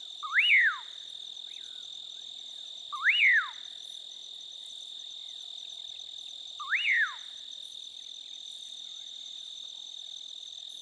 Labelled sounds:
Pauraque (Nyctidromus albicollis)
- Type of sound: song